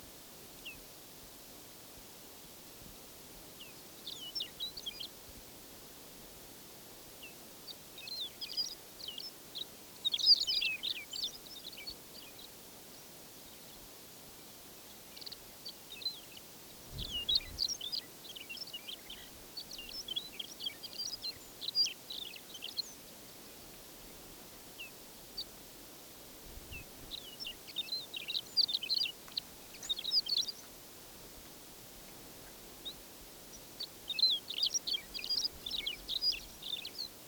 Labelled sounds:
Thick-billed Longspur (Rhynchophanes mccownii)
- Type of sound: song
- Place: Kevin Rim, Toole County, Montana, United States
- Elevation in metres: 1200
- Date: 2017-04-23 15:19